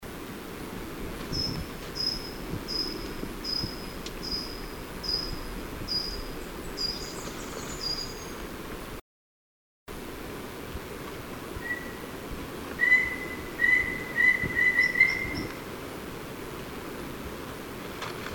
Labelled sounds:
Chestnut-naped Antpitta (Grallaria nuchalis)
- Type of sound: song, alternate song, song (duet?)
- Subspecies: nuchalis
- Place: Napo: pass of Cord. de los Guacamayos, Ecuador
- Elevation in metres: 2300
- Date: 1991-09-26